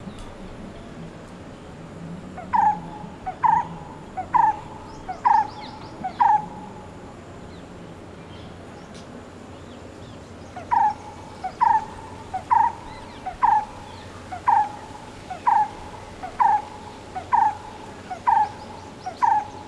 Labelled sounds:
Brown-headed Barbet (Psilopogon zeylanicus)
- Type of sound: call, song
- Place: Dehradun, Dehradun, Uttarakhand, India
- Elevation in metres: 600
- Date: 2019-04-13 16:00